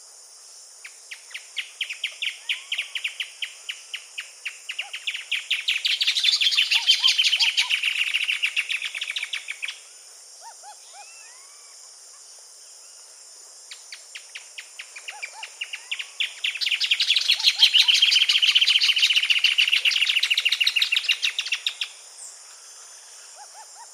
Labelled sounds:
Band-tailed Hornero (Furnarius figulus)
- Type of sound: song
- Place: Reserva Ecológica de Guapi Açu (REGUA), RJ, Brazil
- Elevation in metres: 30
- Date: 2015-10-21 18:30
- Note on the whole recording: 2-3 birds